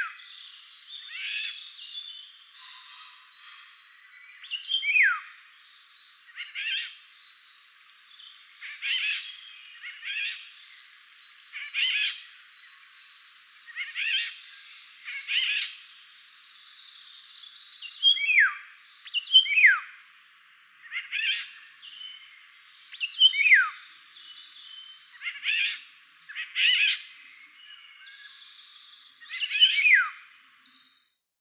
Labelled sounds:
Eurasian Golden Oriole (Oriolus oriolus)